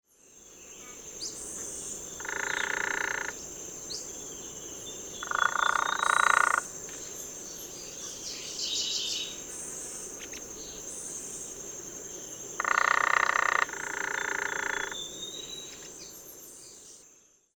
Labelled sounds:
Scarlet-backed Woodpecker (Veniliornis callonotus)
- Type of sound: drum
- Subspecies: callonotus
- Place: Guayas: La Rinconada, Ecuador
- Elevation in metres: 170